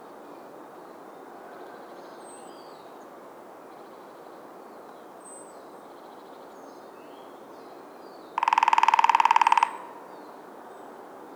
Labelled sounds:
Lesser Spotted Woodpecker (Dryobates minor)
- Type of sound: drumming